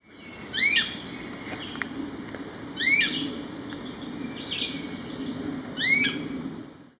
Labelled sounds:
Great Crested Flycatcher (Myiarchus crinitus)
- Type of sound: call
- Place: Evansburg State Park (north), Montgomery County, Pennsylvania, United States
- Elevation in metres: 50
- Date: 2018-05-12 16:41